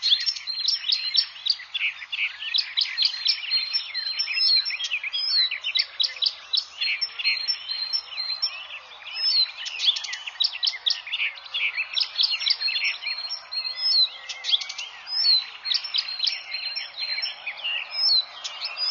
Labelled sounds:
Blyth's Reed Warbler (Acrocephalus dumetorum)